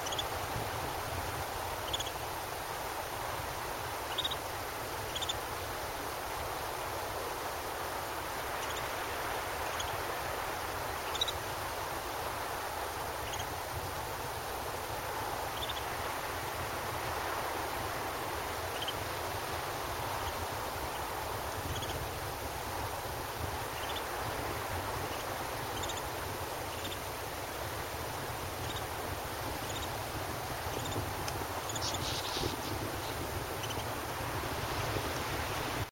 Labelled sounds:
Snow Bunting (Plectrophenax nivalis)
- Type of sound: call